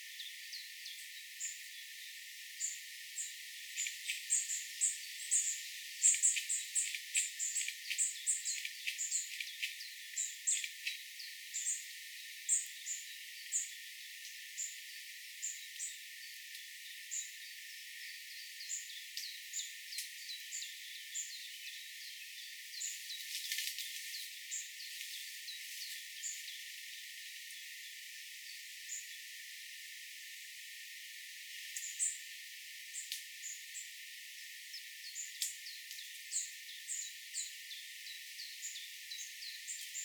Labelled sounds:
Hawfinch (Coccothraustes coccothraustes)
- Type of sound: call